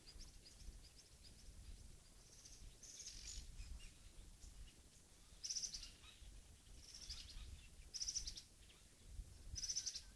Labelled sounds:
Bar-winged Flycatcher-shrike (Hemipus picatus)
- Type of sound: song